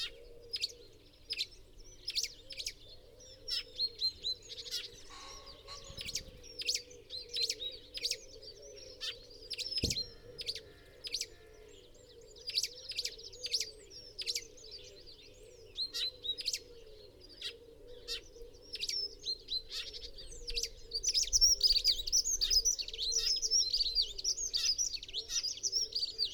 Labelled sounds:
Great Tit (Parus major)
- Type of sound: call